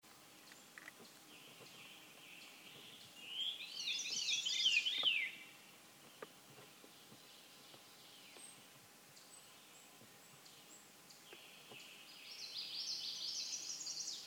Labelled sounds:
Veery (Catharus fuscescens)
- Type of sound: alarm call
- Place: Danby (near Spencer), Tompkins County, New York, United States
- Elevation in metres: 460
- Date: 2020-06-05 08:00